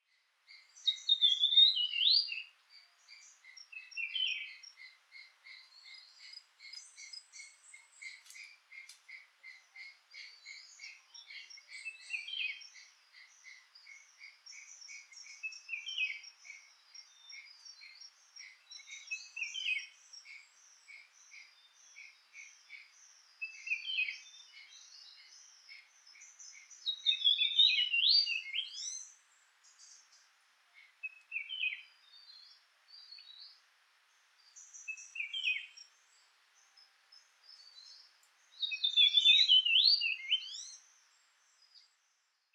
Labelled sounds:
Mountain Fulvetta (Alcippe peracensis)
- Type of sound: song
- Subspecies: annamensis
- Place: Tad Fane, Paksong KM38, Champasak, Laos
- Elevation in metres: 950
- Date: 2022-02-01 07:30
- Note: Not seen singing, but several small groups were around